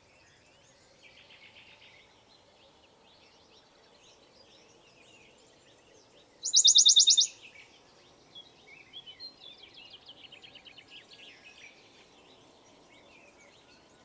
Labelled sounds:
Western Bonelli's Warbler (Phylloscopus bonelli)
- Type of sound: song